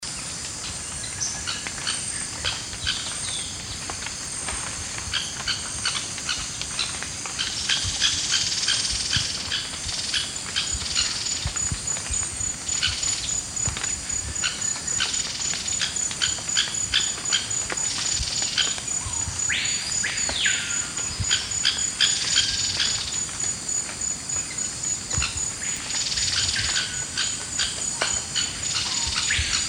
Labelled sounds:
Red-crowned Ant Tanager (Habia rubica)
- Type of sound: call
- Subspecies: rhodinolaema
- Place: Orellana: 'Maxus' road km 37 (27 km SSE Pompeya), Ecuador
- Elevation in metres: 250
- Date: 1994-10-29